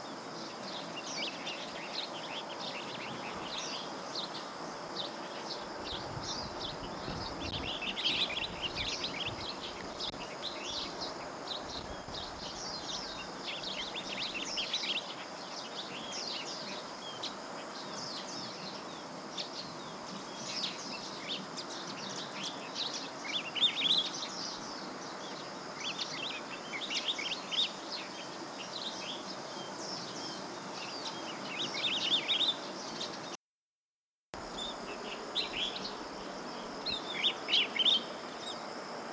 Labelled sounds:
Collared Finchbill (Spizixos semitorques)
- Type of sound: song